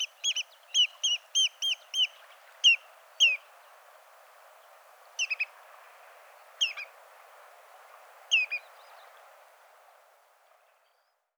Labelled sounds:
Common Redshank (Tringa totanus)
- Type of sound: flight call
- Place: São Sebastião (near Lagos), Lagos, Faro, Portugal
- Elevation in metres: 10
- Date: 2022-12-21 11:00